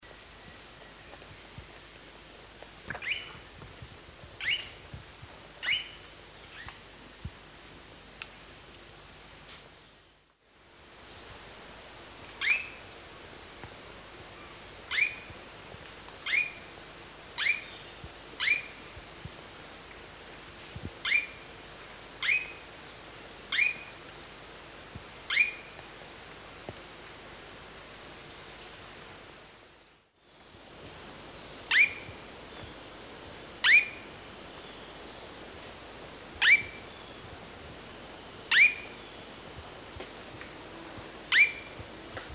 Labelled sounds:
Blue-rumped Manakin (Lepidothrix isidorei)
- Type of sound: call, song
- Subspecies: isidorei
- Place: Napo: km 11.6 Narupa-Loreto road, Ecuador
- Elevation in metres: 1350
- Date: 2004-07-10 08:35
- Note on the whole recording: First 30 s natural song, rest after playback. Humid primary forest